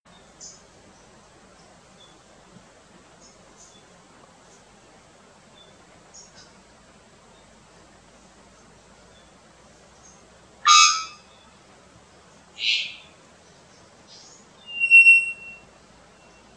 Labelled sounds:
Three-wattled Bellbird (Procnias tricarunculatus)
- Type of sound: song
- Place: Children's Eternal Rain Forest Bajo del Tigre, Costa Rica
- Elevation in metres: 1400
- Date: 2019-02-16 14:00